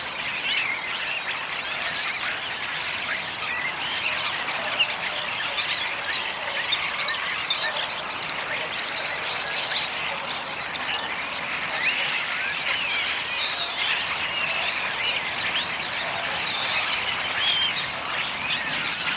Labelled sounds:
Common Starling (Sturnus vulgaris)
- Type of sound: call
- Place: Kalmthout, Antwerpen, Vlaanderen, Belgium
- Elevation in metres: 20
- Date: 2018-12-31 00:00